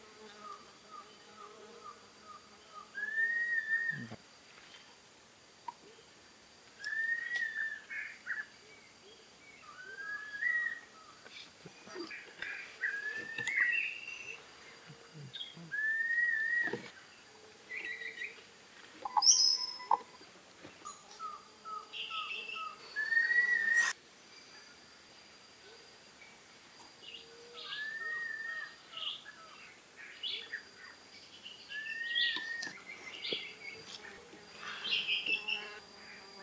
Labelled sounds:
Rufous-tailed Flatbill (Ramphotrigon ruficauda)
- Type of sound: song
- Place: Sinop, Mato Grosso, Estrada Clotilde, Brazil
- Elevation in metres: 380
- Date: 2022-09-17 7:35